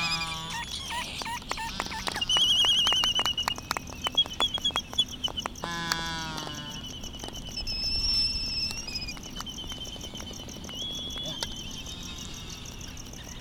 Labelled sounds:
Laysan Albatross (Phoebastria immutabilis)